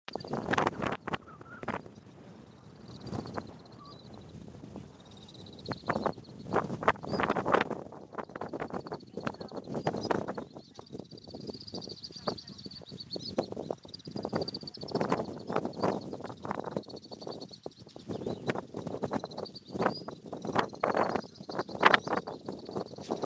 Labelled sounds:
Alpine Swift (Tachymarptis melba)
- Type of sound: flight call
- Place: Praia Dona Ana (near Lagos), Faro, Portugal
- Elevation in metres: 0
- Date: 2021-08-27 09:00